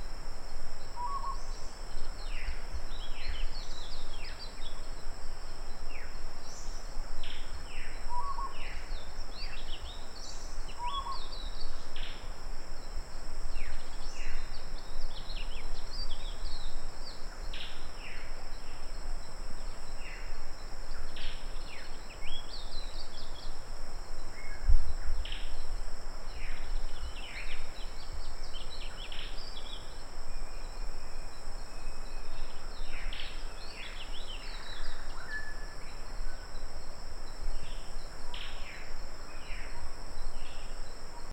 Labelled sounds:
Peaceful Dove (Geopelia placida)
- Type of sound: song